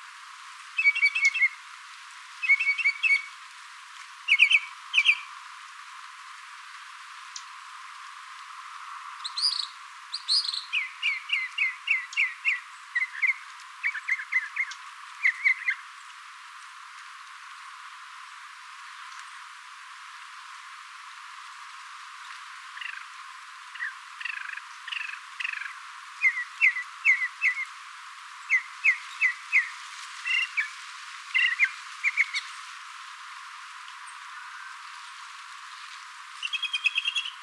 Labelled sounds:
Northern Mockingbird (Mimus polyglottos)
- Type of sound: Song